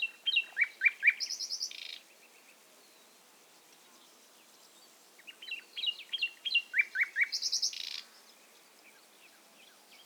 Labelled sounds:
Common Nightingale (Luscinia megarhynchos)
- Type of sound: song